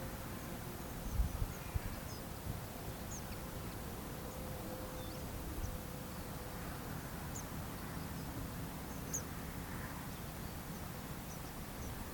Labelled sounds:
Tree Pipit (Anthus trivialis)
- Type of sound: flight call
- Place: Great Britain (near North Queensferry), Fife, Scotland, United Kingdom
- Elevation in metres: 60
- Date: 2020-07-12 05:34